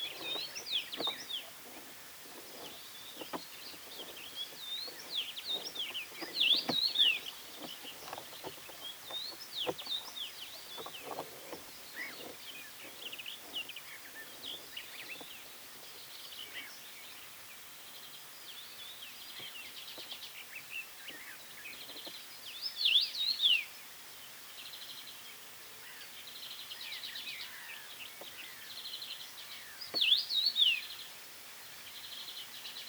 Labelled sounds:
Common Rosefinch (Carpodacus erythrinus)
- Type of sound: song